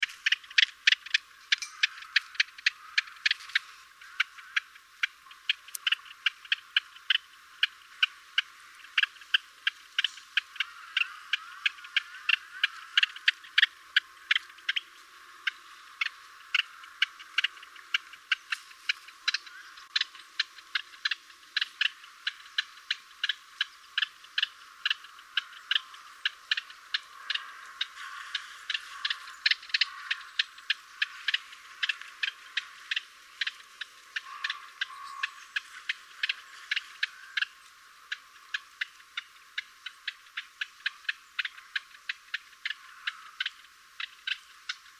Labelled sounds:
Radde's Warbler (Phylloscopus schwarzi)
- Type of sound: call, call/scold
- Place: Sweden Ottenby, Öland, Sweden
- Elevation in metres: 0
- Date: 2006-10-14